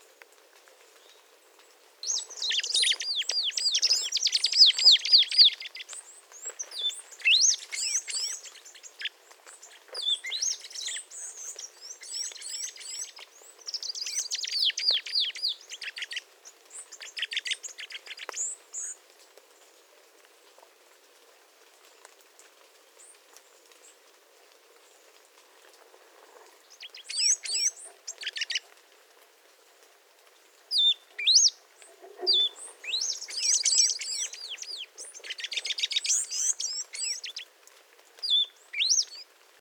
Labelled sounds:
Black-spectacled Brushfinch (Atlapetes melanopsis)